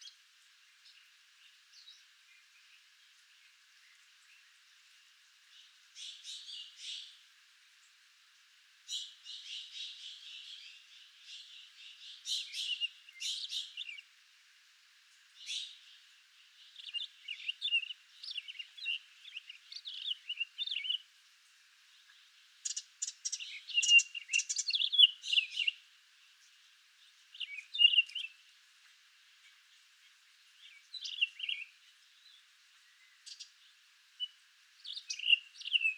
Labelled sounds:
Townsend's Solitaire (Myadestes townsendi)